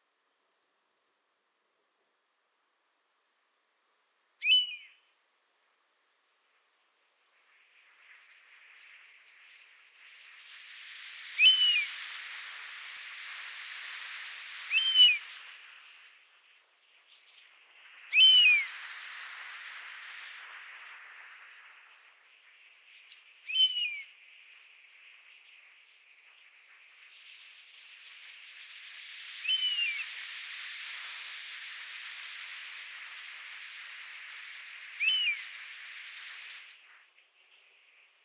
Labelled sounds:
European Honey Buzzard (Pernis apivorus)